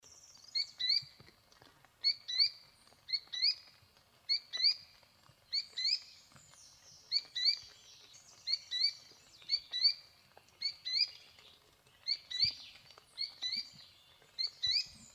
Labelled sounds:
Azara's Spinetail (Synallaxis azarae)
- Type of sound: song
- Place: A 2 km al W de El Monolito, límite del PN Calilegua, Jujuy, Argentina
- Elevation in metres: 1700
- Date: 2016-10-19 08:00